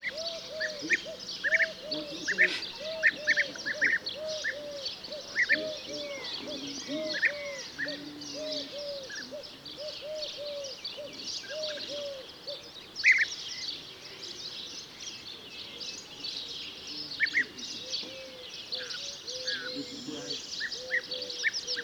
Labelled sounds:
European Bee-eater (Merops apiaster)
- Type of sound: call
- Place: PN de Monfrague, Extremadura, Spain
- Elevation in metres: 280
- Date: 2013-04-07 10:22